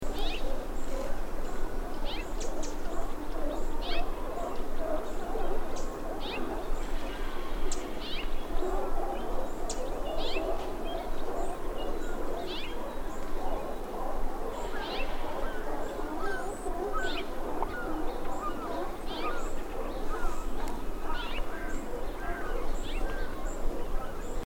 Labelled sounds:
House Finch (Haemorhous mexicanus)
- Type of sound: call
- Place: Rocky Point Bird Observatory, Metchosin, Vancouver Island, BC, Canada
- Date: 2012-10-05 07:56